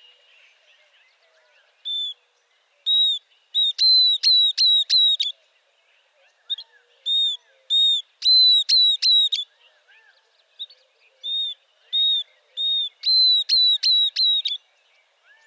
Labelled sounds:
Northern Beardless Tyrannulet (Camptostoma imberbe)
- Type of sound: dawn song